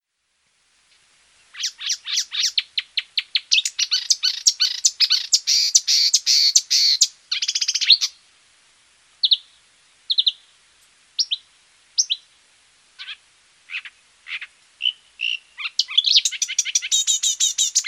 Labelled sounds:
Marsh Warbler (Acrocephalus palustris)
- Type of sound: song
- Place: Ruotila, Kouvola, Kymenlaakso, Finland
- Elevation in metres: 40
- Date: 2020-06-05 23:50